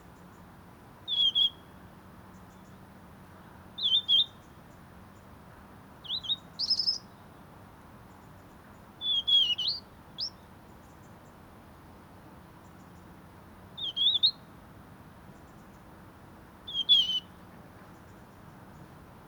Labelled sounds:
European Robin (Erithacus rubecula)